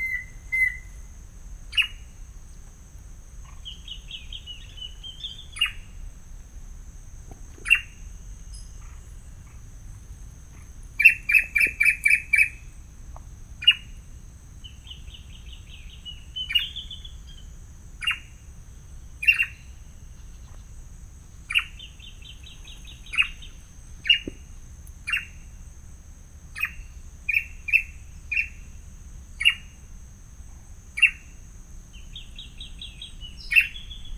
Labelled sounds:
Black-faced Antthrush (Formicarius analis)